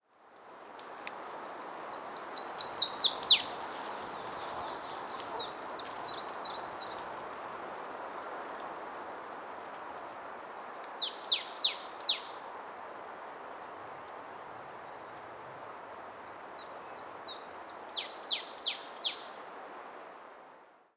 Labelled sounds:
Marsh Tit (Poecile palustris)
- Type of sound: song
- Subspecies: italicus
- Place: Mercantour National Park (near Breil-sur-Roya), Alpes-Maritimes, Provence-Alpes-Côte d'Azur, France
- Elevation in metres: 550
- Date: 2015-04-05 12:00
- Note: High pass filter (1500Hz, 6dB)